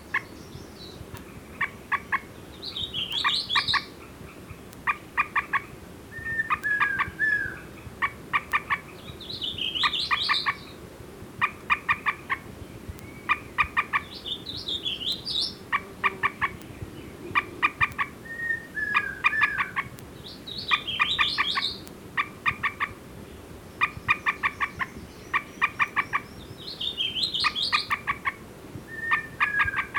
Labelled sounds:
Blackish Tapaculo (Scytalopus latrans)
- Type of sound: song